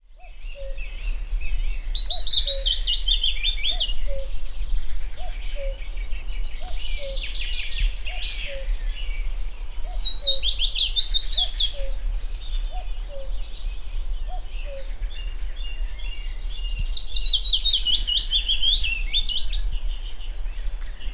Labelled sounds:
Willow Warbler (Phylloscopus trochilus)
- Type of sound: song
- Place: Beddgelert, Gwynedd, Wales, United Kingdom
- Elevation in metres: 50
- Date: 2023-05-25 06:17